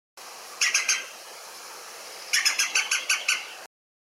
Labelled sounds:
European Green Woodpecker (Picus viridis)
- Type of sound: call
- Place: Auf der Schanz, Hassel St.Ingbert (near Sankt Ingbert), Saarland, Germany
- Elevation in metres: 280
- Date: 2017-06-30 10:30